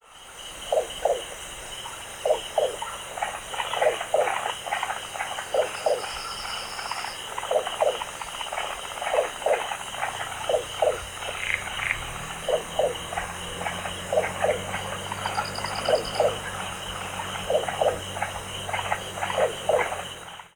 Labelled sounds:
Jerdon's Nightjar (Caprimulgus atripennis)
- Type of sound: song
- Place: Sigiriya forest, Sri Lanka
- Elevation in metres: 200
- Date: 2012-01-03 20:43
- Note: alternate / response song